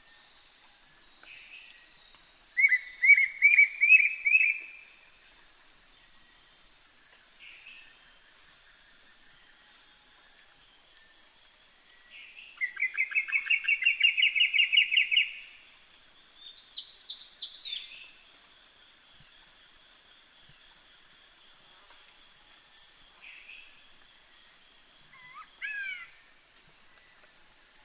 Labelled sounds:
Lawrence's Thrush (Turdus lawrencii)
- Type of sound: song